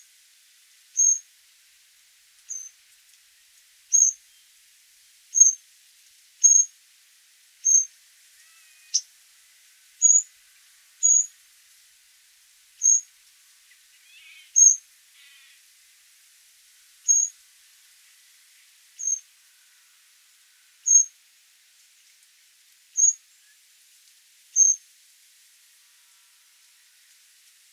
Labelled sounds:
Cetti's Warbler (Cettia cetti)
- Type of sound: begging call
- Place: Ashton Keynes, Wiltshire, England, United Kingdom
- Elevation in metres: 80
- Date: 2014-08-03 16:30